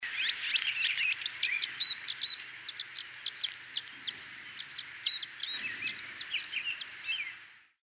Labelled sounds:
Violet-green Swallow (Tachycineta thalassina)
- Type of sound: song
- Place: Creamers Field, Fairbanks, Fairbanks North Star, Alaska, United States
- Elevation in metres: 140
- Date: 2016-06-09 08:30